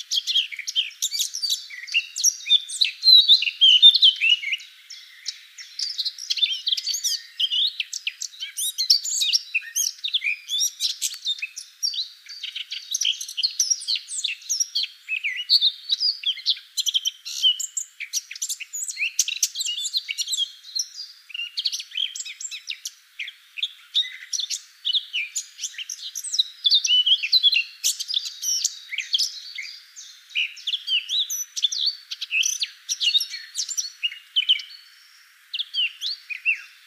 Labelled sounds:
Eurasian Blackcap (Sylvia atricapilla)